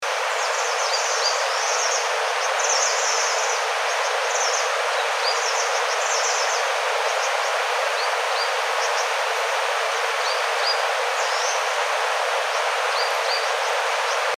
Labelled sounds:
Sunda Minivet (Pericrocotus miniatus)
- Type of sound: call
- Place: Gunung Halimun National Park, Java, Indonesia
- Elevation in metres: 1000
- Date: 2012-11-03 15:25